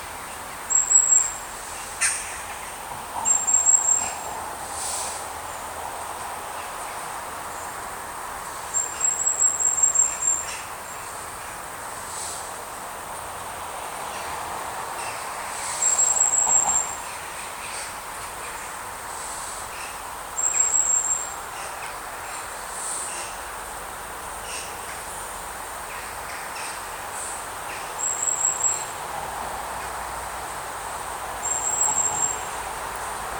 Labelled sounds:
Goldcrest (Regulus regulus)
- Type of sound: alarm call, call
- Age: adult
- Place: Arrondissement Antwerpen (near Mortsel), Antwerpen, Vlaams Gewest, Belgium
- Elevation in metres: 10
- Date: 2023-10-01 19:09